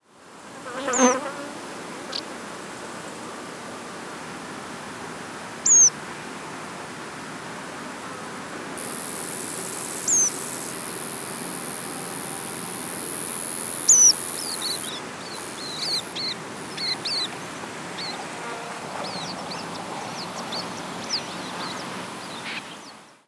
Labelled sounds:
Red-throated Pipit (Anthus cervinus)
- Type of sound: call, flight call
- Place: Vuosaari, Helsinki, Uusimaa, Finland
- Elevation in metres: 20
- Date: 2022-08-28 10:15